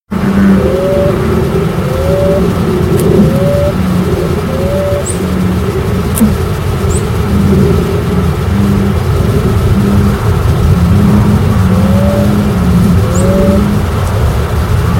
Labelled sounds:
Common Ground Dove (Columbina passerina)
- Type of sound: song
- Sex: male
- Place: Cibola Valley, La Paz County, Arizona, United States
- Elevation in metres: 70
- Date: 2015-04-14 07:30
- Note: Amplification, low and high pass filters used in Audacity. Same individual as XC283287